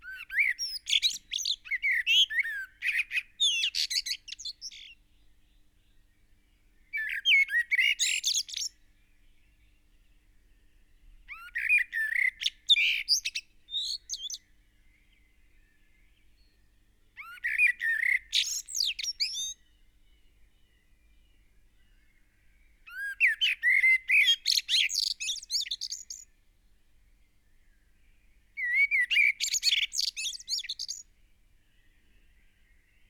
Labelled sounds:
Common Blackbird (Turdus merula)
- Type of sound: song